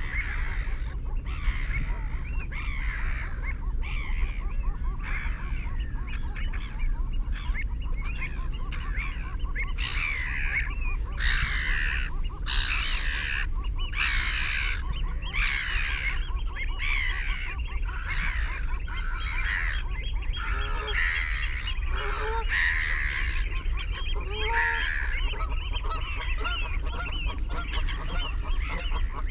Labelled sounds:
Black-headed Gull (Chroicocephalus ridibundus)
- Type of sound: call